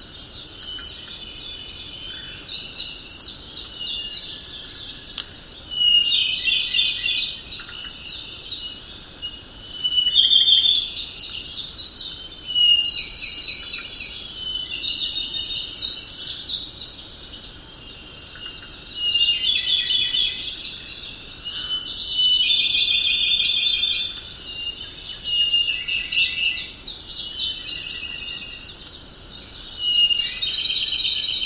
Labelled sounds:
Ryukyu Robin (Larvivora komadori)